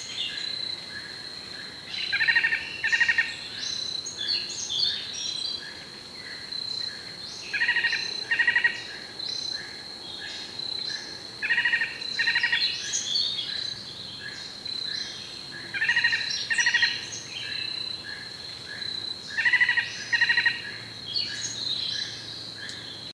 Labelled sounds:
Santa Marta Foliage-gleaner (Clibanornis rufipectus)
- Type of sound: song